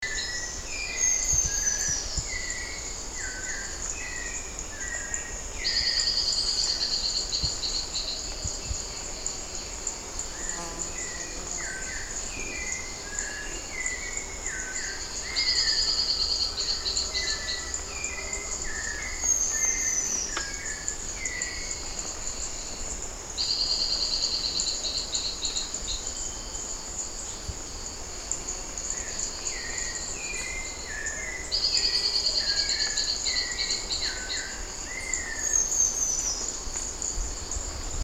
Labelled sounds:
Pin-tailed Manakin (Ilicura militaris)
- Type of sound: song
- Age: juvenile
- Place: Paraibuna, São Paulo, Brazil
- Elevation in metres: 800
- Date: 2014-12-30 08:30